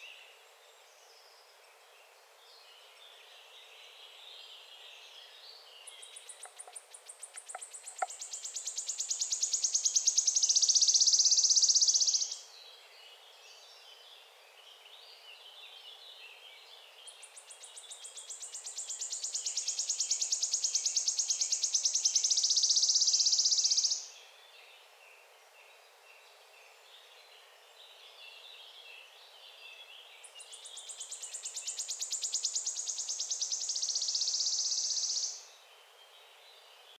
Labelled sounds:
Wood Warbler (Phylloscopus sibilatrix)